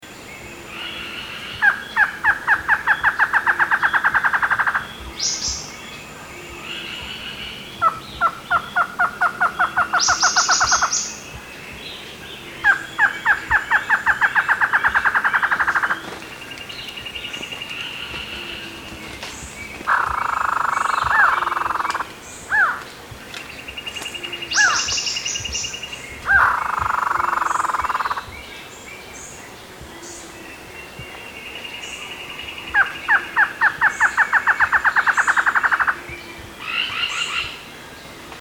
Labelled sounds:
Natterer's Slaty Antshrike (Thamnophilus stictocephalus)
- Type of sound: call, song
- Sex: female, male
- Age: adult
- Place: Parauapebas, State of Pará, Brazil
- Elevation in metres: 700
- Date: 2020-10-21 06:30